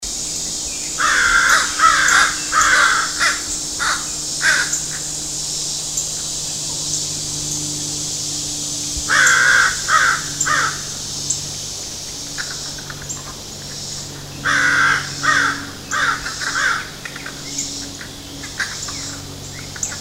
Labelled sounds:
American Crow (Corvus brachyrhynchos)
- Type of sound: call
- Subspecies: brachyrhynchos
- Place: Knoxville, Tennessee, United States
- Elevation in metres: 100
- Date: 2010-07-18
- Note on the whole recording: Several growls and cackles from, I think, a juvenile bird